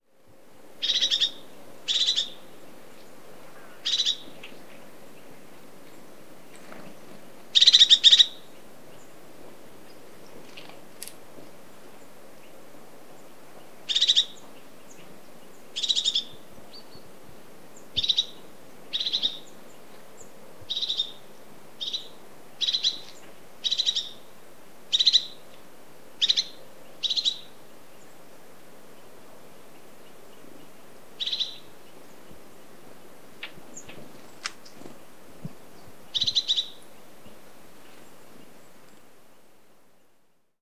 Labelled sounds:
European Crested Tit (Lophophanes cristatus)
- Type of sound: call
- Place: Ruotila, Kouvola, Kymenlaakso, Finland
- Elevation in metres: 40
- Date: 2017-12-28 10:10